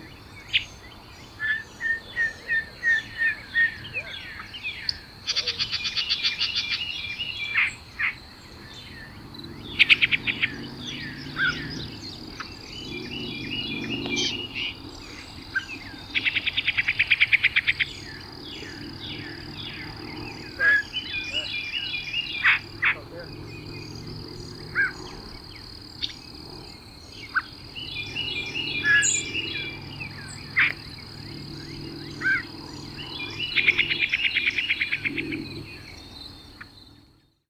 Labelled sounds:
Yellow-breasted Chat (Icteria virens)